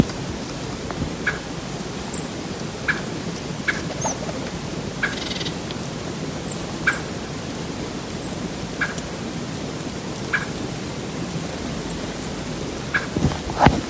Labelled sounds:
Black-throated Thrush (Turdus atrogularis)
- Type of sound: call
- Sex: male
- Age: adult
- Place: Bjässand NW Harads, Boden Municipality, Norrbottens län, Sweden
- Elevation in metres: 30
- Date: 2021-01-06 09:45